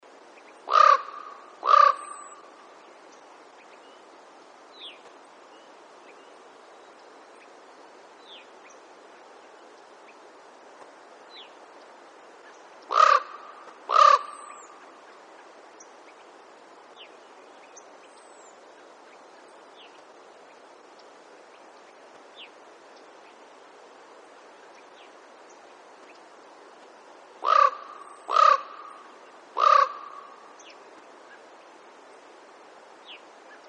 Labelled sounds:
Northern Raven (Corvus corax)
- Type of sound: call
- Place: near Swan Island, Walker Lake, Gates of the Arctic National Park, AK, United States
- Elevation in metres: 218
- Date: 2014-06-27 16:40
- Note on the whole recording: A stunted spruce woodland with small patches of dwarf birch and labrador tea over caribou lichen. The site was situated on a small peninsula extending into a glacial lake